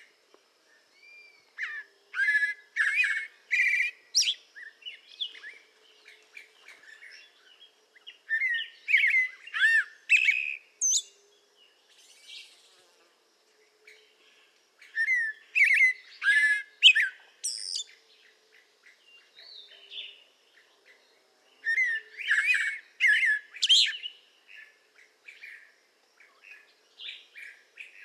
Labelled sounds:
Rufous-backed Thrush (Turdus rufopalliatus)
- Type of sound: song